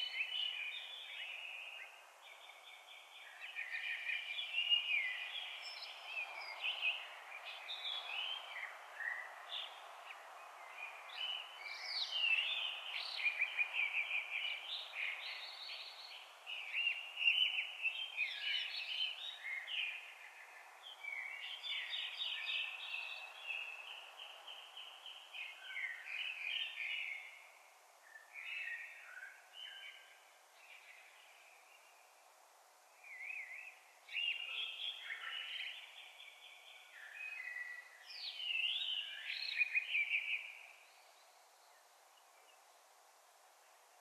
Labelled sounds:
Chinese Blackbird (Turdus mandarinus)